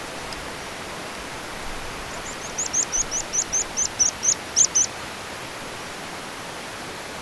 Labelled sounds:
Meadow Pipit (Anthus pratensis)
- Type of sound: flight call
- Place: Estaca de Bares, A Coruña, Galicia, Spain
- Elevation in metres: 30
- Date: 2020-10-12 18:30